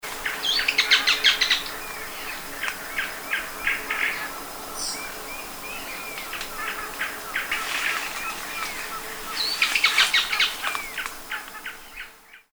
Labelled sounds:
Black Manakin (Xenopipo atronitens)
- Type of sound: canto
- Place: Campinaranas de Abunã, Brazil
- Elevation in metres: 100
- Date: 2018-07-27 08:25